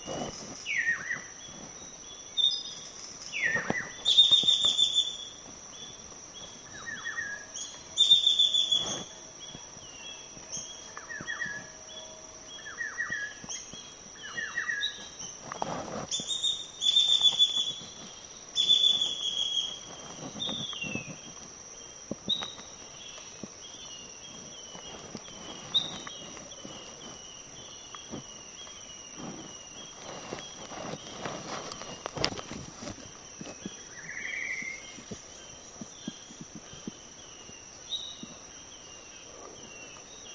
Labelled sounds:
Rennell Shrikebill (Clytorhynchus hamlini)